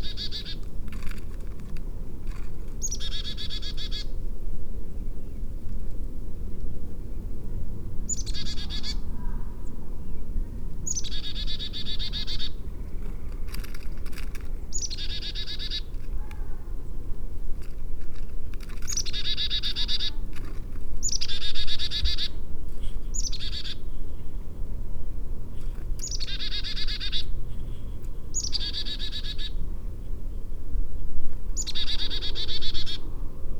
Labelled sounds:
Black-capped Chickadee (Poecile atricapillus)